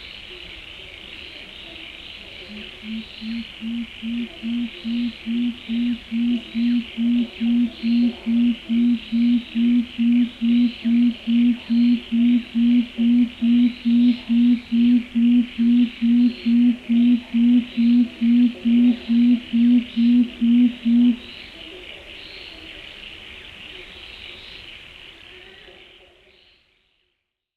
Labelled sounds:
Tawny Frogmouth (Podargus strigoides)
- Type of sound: song